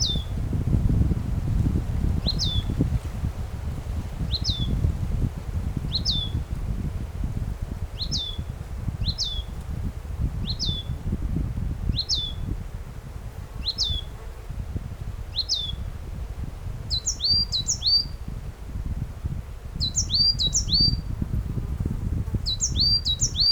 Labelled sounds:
Yellow-bellied Tit (Pardaliparus venustulus)
- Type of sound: song